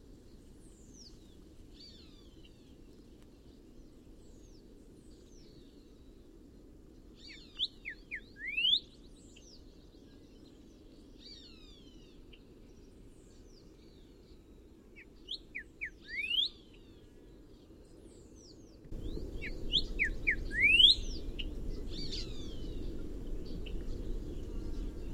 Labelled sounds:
Cinnamon-bellied Saltator (Saltator grandis)
- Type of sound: song